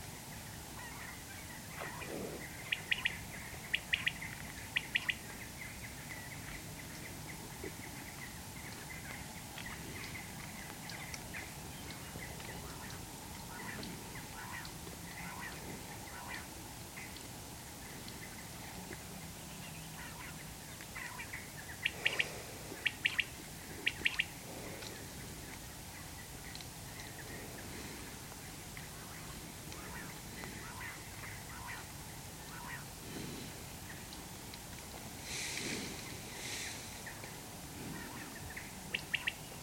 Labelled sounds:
Common Quail (Coturnix coturnix)
- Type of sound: song